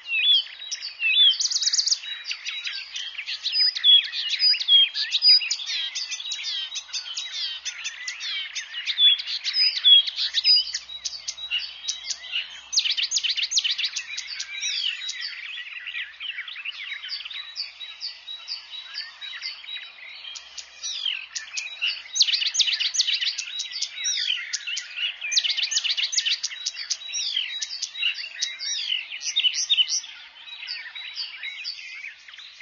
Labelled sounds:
Blyth's Reed Warbler (Acrocephalus dumetorum)